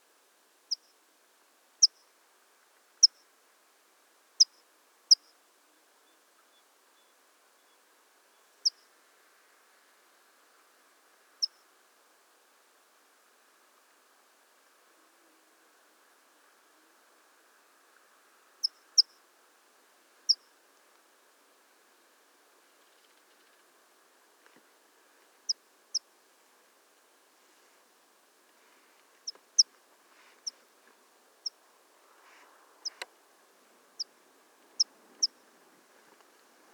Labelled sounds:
Water Pipit (Anthus spinoletta)
- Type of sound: alarm call